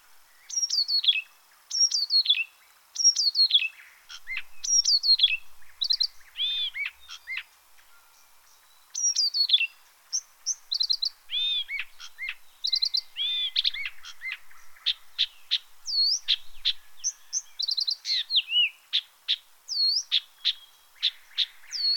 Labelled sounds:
Blyth's Reed Warbler (Acrocephalus dumetorum)